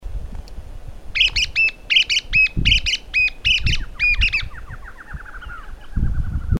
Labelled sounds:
Lesser Wagtail-Tyrant (Stigmatura napensis)
- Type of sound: song
- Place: Canudos, Bahia, Brazil
- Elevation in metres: 400
- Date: 2012-11-29 10:30